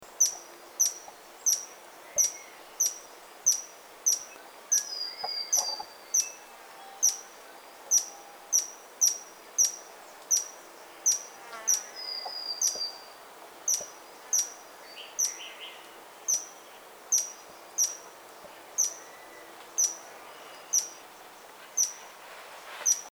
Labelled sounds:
Berylline Hummingbird (Saucerottia beryllina)
- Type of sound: call
- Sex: male
- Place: Reserva de la Biosfera Selva el Ocote, Chiapas, Mexico
- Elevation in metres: 950
- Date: 2015-03-22 12:05